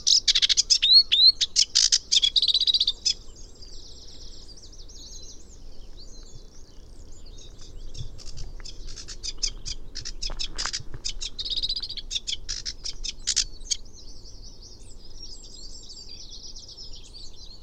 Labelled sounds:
Sedge Warbler (Acrocephalus schoenobaenus)